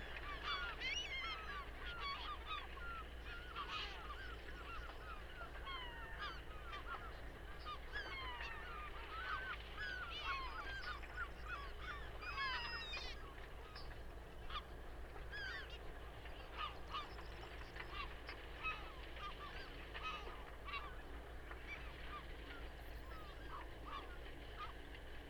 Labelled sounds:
European Herring Gull (Larus argentatus)